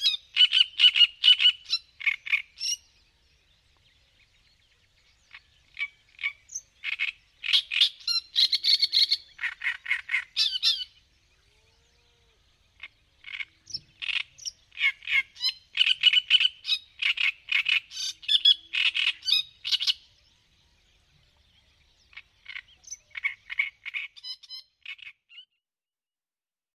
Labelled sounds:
Great Reed Warbler (Acrocephalus arundinaceus)
- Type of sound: song